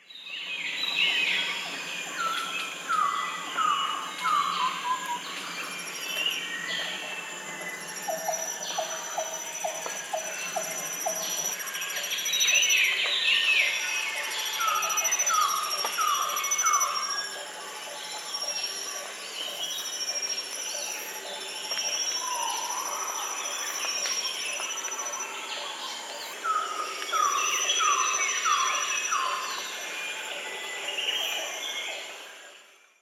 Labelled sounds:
Red-naped Trogon (Harpactes kasumba)
- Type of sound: song
- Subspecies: impavidus
- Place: Lambir Hills National Park, Sarawak, Malaysia
- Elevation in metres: 170
- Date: 2015-07-15 07:00
- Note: Gaps shortened between song phrases